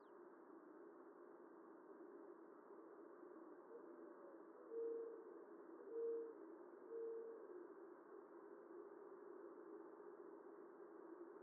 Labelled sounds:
Mourning Dove (Zenaida macroura)